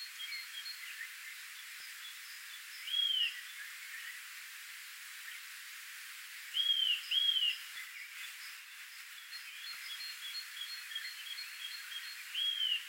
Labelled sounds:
Eurasian Nuthatch (Sitta europaea)
- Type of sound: song